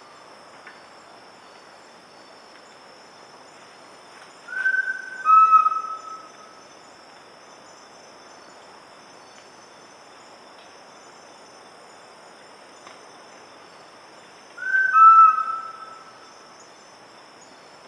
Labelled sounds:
Sulawesi Scops Owl (Otus manadensis)